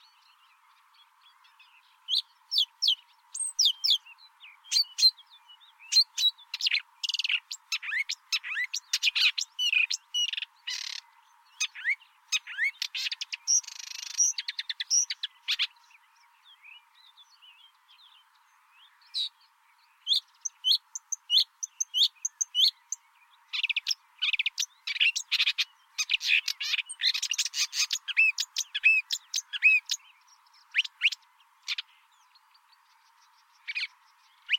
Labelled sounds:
Marsh Warbler (Acrocephalus palustris)
- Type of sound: song